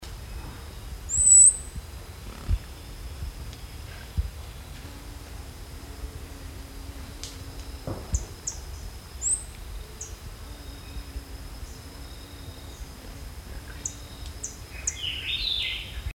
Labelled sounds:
Golden-breasted Fruiteater (Pipreola aureopectus)
- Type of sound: call, song
- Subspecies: decora
- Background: Henicorhina (song)
- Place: Magdalena: San Lorenzo ridge, Sierra Nevada de Santa Marta, Colombia
- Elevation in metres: 1800
- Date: 2007-02-02 17:50
- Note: Humid forest. Krabbe (2008) cut 5. Tape reference: B 499-502